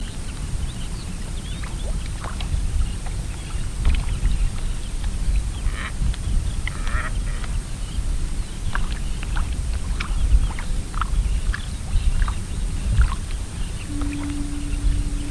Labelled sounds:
Glossy Ibis (Plegadis falcinellus)
- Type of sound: call
- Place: Mangalajodi, Khordha, Odisha, India
- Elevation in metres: 0
- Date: 2013-04-06 10:30
- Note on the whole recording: More than 50 birds foraging in a marsh. Clear sunny day. No modification except amplification. High-res 24x96 version available